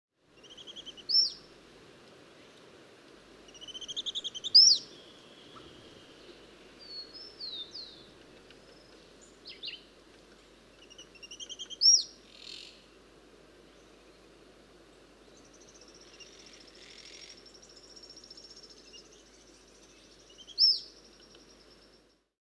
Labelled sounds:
Southern Scrub Flycatcher (Sublegatus modestus)
- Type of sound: song
- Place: Taco Pozo, Chaco, Argentina
- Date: 2013-10-22 10:00